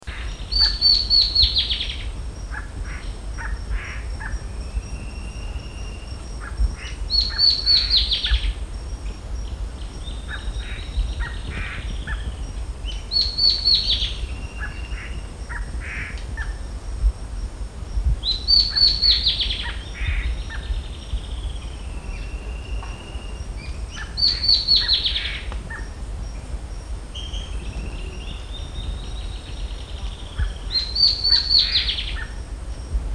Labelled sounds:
Dot-winged Antwren (Microrhopias quixensis)
- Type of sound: song
- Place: Mato Grosso; Rio Cristalino, near Cristalino Jungle Lodge, canopy tower, Brazil
- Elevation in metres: 240
- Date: 1996-11-10 08:30